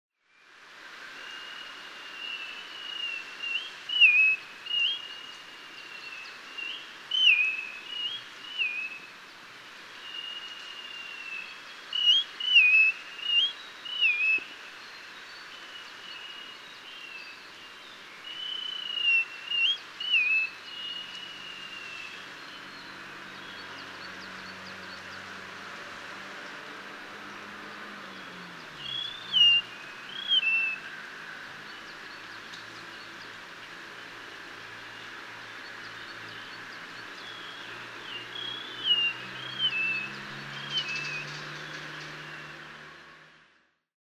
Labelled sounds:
Long-billed Thrush (Zoothera monticola)
- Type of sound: song
- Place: Chopta, Kedarnath NP, Uttarakhand, India
- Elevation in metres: 2800
- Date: 2019-04-18 05:15